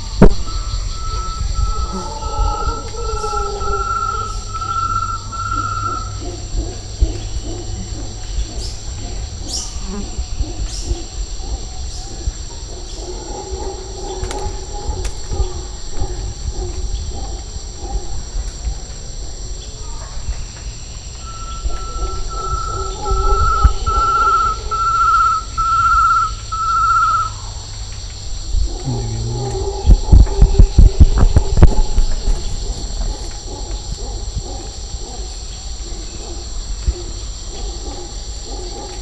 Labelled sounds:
Great Tinamou (Tinamus major)
- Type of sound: song